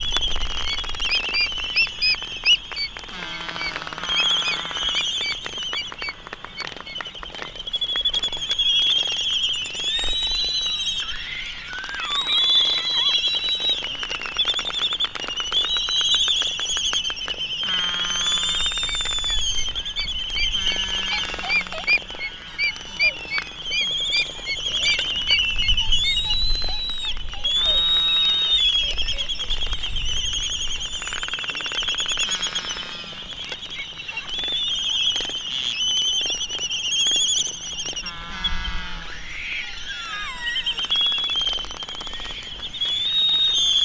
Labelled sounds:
Laysan Albatross (Phoebastria immutabilis)
- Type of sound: call, song
- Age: adult
- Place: Sand Island Midway Atoll, United States
- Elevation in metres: 10
- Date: 2022-04-17 12:00
- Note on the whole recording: 10 individuals engaging in courtship displays